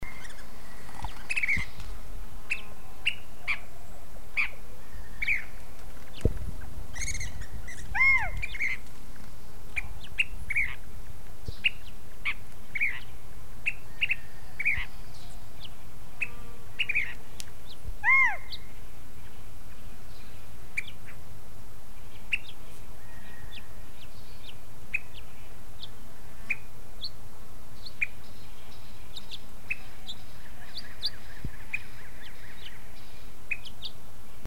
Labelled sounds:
Ash-throated Flycatcher (Myiarchus cinerascens)
- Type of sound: call
- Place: Punta Arena, Baja Sur, Mexico
- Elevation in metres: 10
- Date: 2007-03-21 08:20
- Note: at least three birds interacting